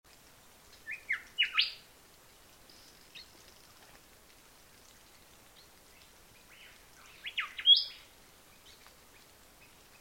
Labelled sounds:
Mangrove Golden Whistler (Pachycephala melanura)
- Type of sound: song
- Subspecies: melanura
- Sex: male
- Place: Crab Creek mangroves, Roebuck Bay, Western Australia, Australia
- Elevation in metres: 0
- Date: 2018-08-16 10:19
- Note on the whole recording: Mangrove forest; male singing. Recording amplified, but no other modification. Crackling in background is the sound of life in the mud